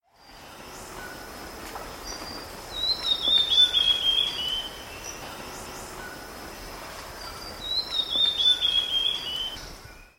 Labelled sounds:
Amazonian Grosbeak (Cyanoloxia rothschildii)
- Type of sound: song
- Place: La Escalera, Bolívar, Venezuela
- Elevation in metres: 1400
- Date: 2015-02-02 00:00